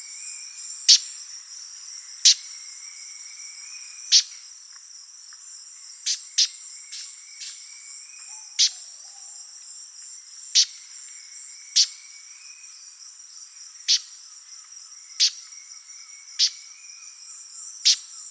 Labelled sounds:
Wedge-billed Woodcreeper (Glyphorynchus spirurus)
- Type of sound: call
- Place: ACTS, Loreto, Peru
- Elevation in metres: 110
- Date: 2015-05-22 08:00